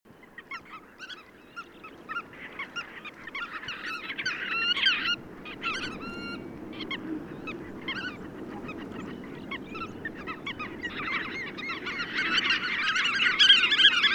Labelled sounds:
Black-tailed Godwit (Limosa limosa)
- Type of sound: call, song
- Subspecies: islandica
- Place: North Iceland, Iceland
- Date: 2011-05-29 16:24
- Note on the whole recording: Over 70 resting birds in one flock